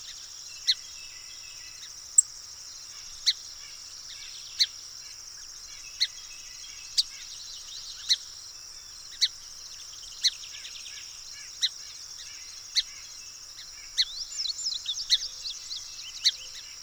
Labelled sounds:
Song Sparrow (Melospiza melodia)
- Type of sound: alarm call